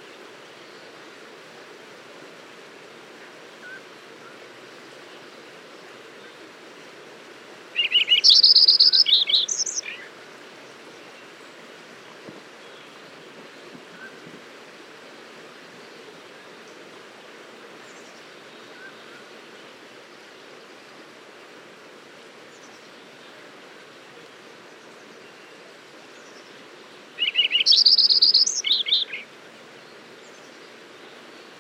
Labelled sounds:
Lincoln's Sparrow (Melospiza lincolnii)
- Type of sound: song